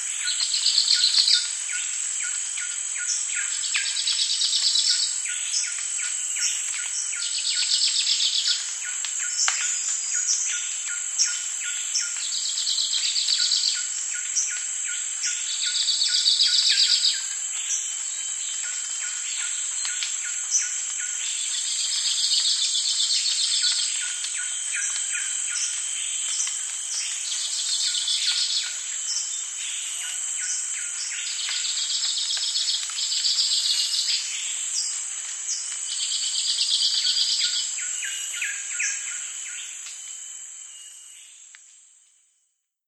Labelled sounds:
Arctic Warbler (Phylloscopus borealis)